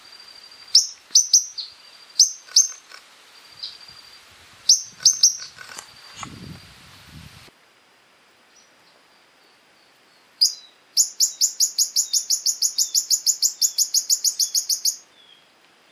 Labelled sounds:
Yellow-lored Tody-Flycatcher (Todirostrum poliocephalum)
- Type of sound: call, song
- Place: Resende, Rio de Janeiro, Brazil
- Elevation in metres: 800
- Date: 2021-09-23 11:44